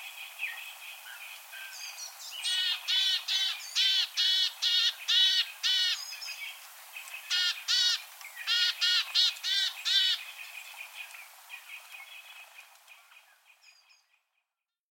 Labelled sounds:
Willow Tit (Poecile montanus)
- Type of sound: call